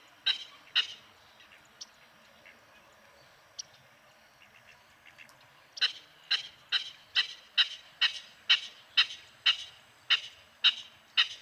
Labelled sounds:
King Rail (Rallus elegans)
- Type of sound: call